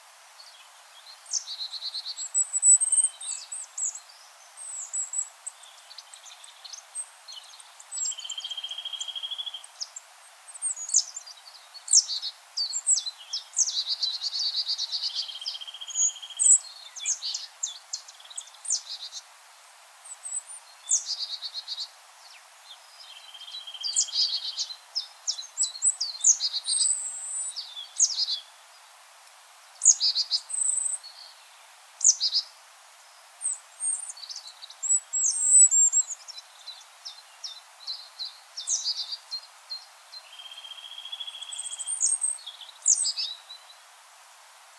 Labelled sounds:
European Robin (Erithacus rubecula)